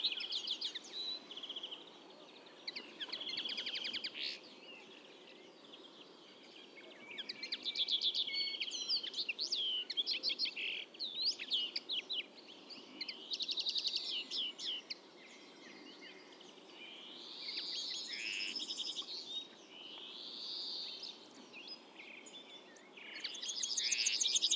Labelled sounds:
Common Linnet (Linaria cannabina)
- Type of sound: song